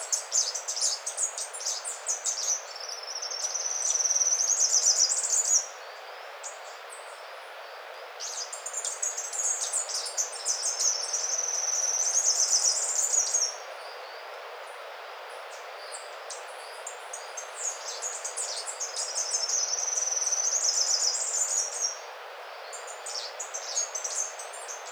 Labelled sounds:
Three-striped Warbler (Basileuterus tristriatus)
- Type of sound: call, song
- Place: Valera (near Cocachimba), Provincia de Bongará, Amazonas, Peru
- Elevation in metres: 1800
- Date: 2023-03-06 09:30